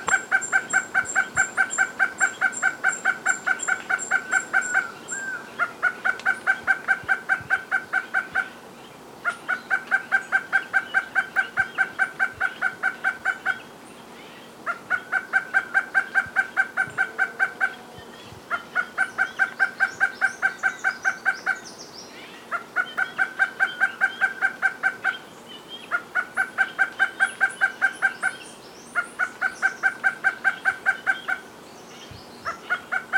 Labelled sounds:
Utcubamba Tapaculo (Scytalopus intermedius)
- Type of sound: song